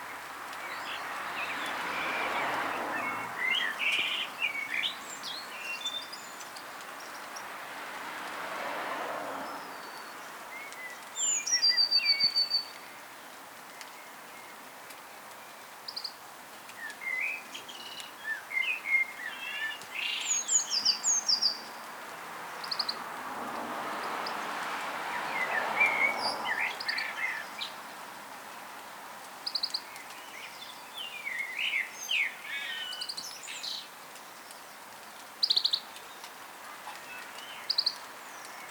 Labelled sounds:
Eurasian Blue Tit (Cyanistes caeruleus)
- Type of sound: song